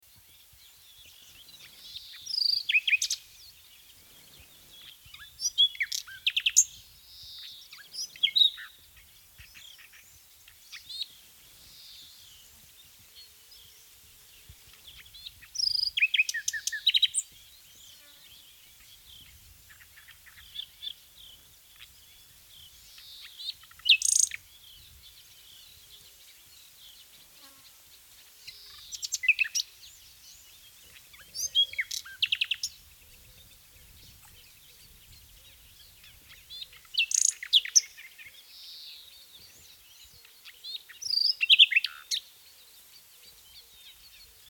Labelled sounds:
Common Nightingale (Luscinia megarhynchos)
- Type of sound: song
- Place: Tierra de Alba, Salamanca (near Alba de Tormes), Salamanca, Castilla y León, Spain
- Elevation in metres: 800
- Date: 2022-06-04 10:00